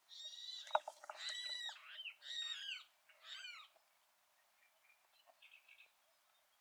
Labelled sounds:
Water Rail (Rallus aquaticus)
- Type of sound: song
- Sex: male
- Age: adult
- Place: Gmina Goniądz (near Szafranki), Mońki County, Podlaskie Voivodeship, Poland
- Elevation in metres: 110
- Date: 2002-07-03 20:30